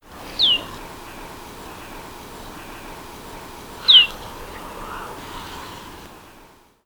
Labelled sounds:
Snow Bunting (Plectrophenax nivalis)
- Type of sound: call
- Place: Vuontee, Laukaa, Central Finland, Finland
- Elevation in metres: 90
- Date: 2015-03-19 07:00